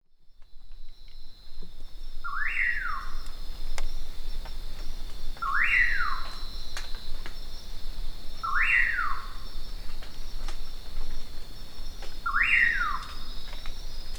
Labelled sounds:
Pauraque (Nyctidromus albicollis)
- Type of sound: song
- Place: Pooks Hill Lodge (near Springfield), Cayo District, Belize
- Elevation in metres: 90
- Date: 2023-04-21 05:01